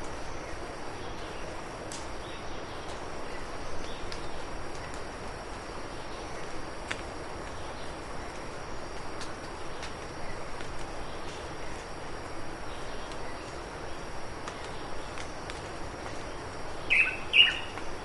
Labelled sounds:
Blue Manakin (Chiroxiphia caudata)
- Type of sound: song